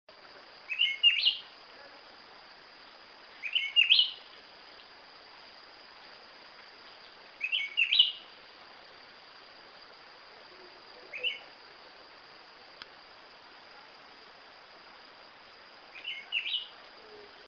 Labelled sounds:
Grey-breasted Wood Wren (Henicorhina leucophrys)
- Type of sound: song
- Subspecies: leucophrys
- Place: Parque Nacional Podocarpus, San Francisco, Zamora Chinchipe, Ecuador
- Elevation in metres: 2140
- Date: 2010-03-02 07:00